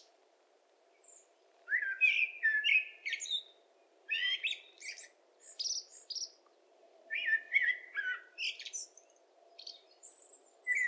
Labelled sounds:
Common Blackbird (Turdus merula)
- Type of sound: song